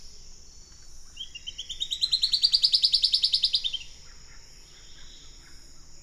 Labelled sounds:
Silvered Antbird (Sclateria naevia)
- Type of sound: song
- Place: Sani Lodge, Sucumbíos, Ecuador
- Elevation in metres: 240
- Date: 2022-07-25 19:30